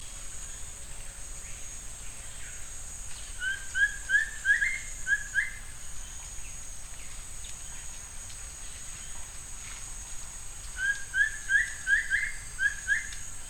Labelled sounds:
Wing-barred Piprites (Piprites chloris)
- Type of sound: song
- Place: Rio Cristalino Jungle Lodge, Mato Grosso, Brazil
- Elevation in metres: 200
- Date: 2005-07-24 16:15
- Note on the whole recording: ID certainty 100%. (Archiv. tape 374 side B track 21 seq. A)